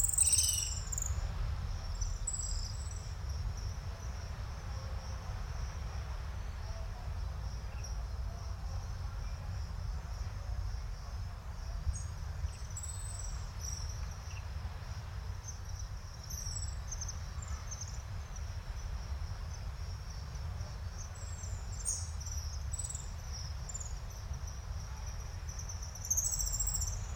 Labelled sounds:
Little Swift (Apus affinis)